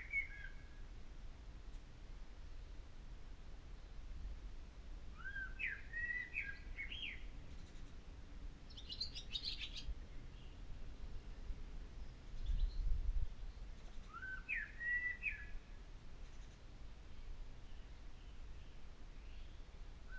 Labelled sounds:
Barn Swallow (Hirundo rustica)